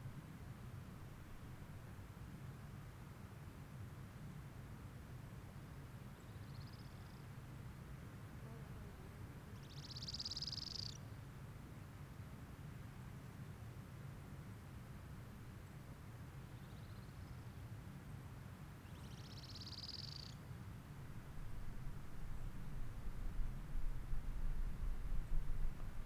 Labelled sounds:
Streak-backed Canastero (Asthenes wyatti)
- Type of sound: call